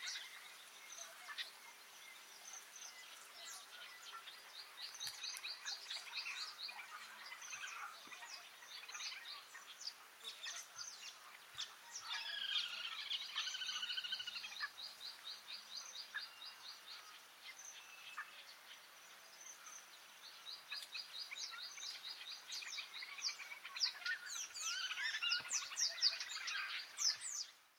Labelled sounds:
Black Crake (Zapornia flavirostra)
- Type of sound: call